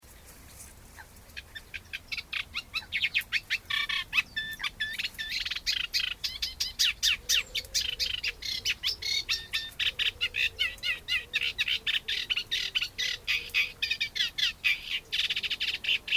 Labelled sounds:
Eurasian Reed Warbler (Acrocephalus scirpaceus)
- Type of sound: song
- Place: La Puye, Vienne, Poitou-Charentes, France
- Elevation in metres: 110
- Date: 2016-06-06 14:00